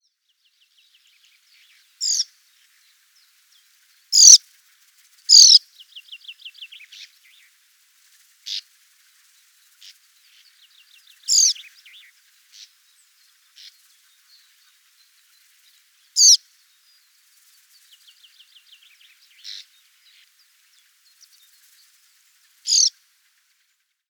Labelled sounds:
Sand Martin (Riparia riparia)
- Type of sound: alarm call, flight call, song
- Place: Levanger, Nord-Trøndelag, Norway
- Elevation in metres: 100
- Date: 2015-07-06 06:00